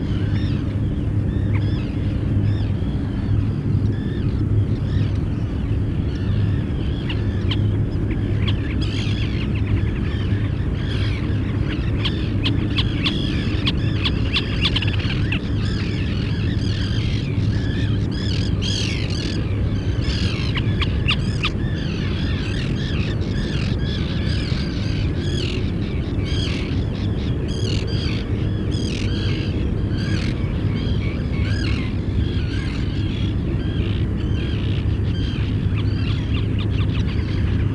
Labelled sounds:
Semipalmated Plover (Charadrius semipalmatus)
- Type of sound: call